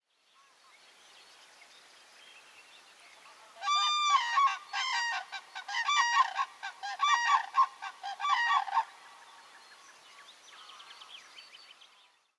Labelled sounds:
Common Crane (Grus grus)
- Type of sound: duet
- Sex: female, male
- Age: adult
- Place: Skåraviken, Nyköping Municipality, Södermanlands län, Sweden
- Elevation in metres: 20
- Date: 2022-06-07